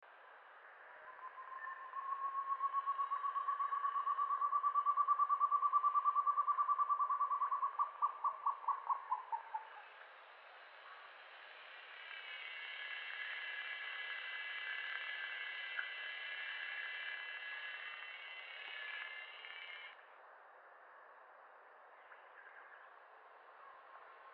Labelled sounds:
Short-tailed Antthrush (Chamaeza campanisona)
- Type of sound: song
- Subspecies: boliviana
- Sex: male
- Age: adult
- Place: Refugio Volcanes, Samaipata, Florida, Santa Cruz Department, Bolivia
- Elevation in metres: 1000
- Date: 2021-11-23 05:33
- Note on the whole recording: not seen; perhaps the same as yesterday afternoon